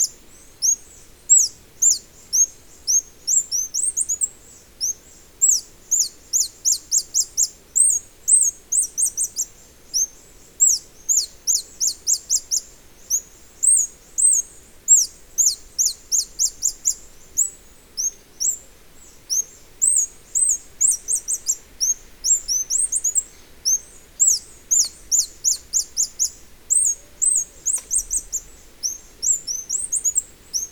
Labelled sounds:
Reddish Hermit (Phaethornis ruber)
- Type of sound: song